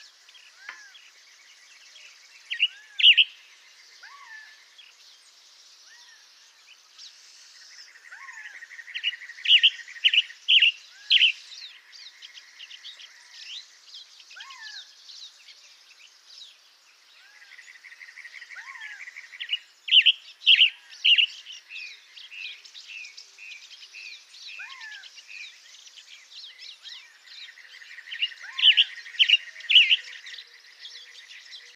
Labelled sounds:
Western Tanager (Piranga ludoviciana)
- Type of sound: song